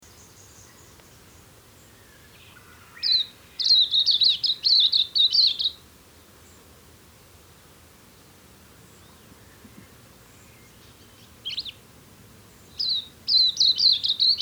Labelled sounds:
Silvereye (Zosterops lateralis)
- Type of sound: song
- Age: adult
- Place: Bakers Beach, Tasmania, Australia
- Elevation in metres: 10
- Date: 2019-10-29 09:30